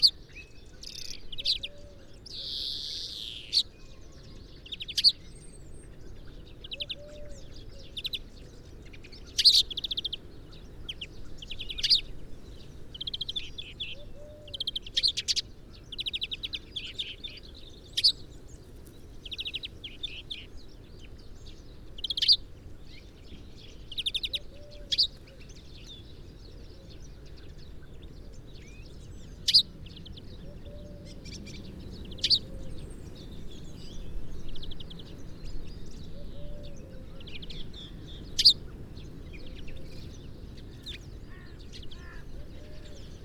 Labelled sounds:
European Greenfinch (Chloris chloris)
- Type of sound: song
- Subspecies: harrisoni
- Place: Ryedale District (near Helperthorpe), North Yorkshire, England, United Kingdom
- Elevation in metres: 80
- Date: 2018-03-19 05:25
- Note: Greenfinch song ... not filtered ... parabolic ... background noise